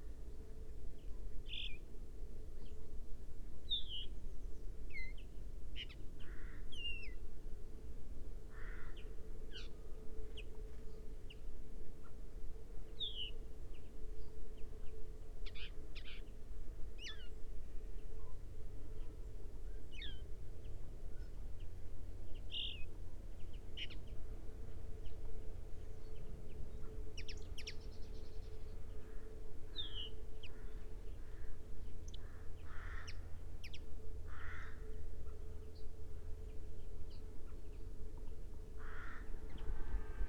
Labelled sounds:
Common Linnet (Linaria cannabina)
- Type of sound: call